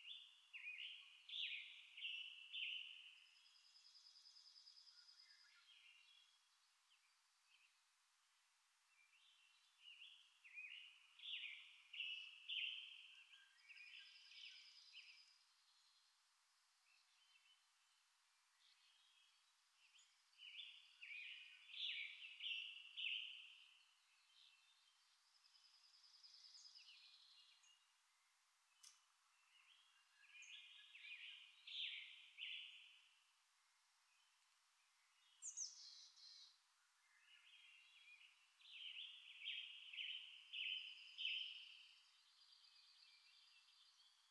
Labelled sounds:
Western Tanager (Piranga ludoviciana)
- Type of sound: song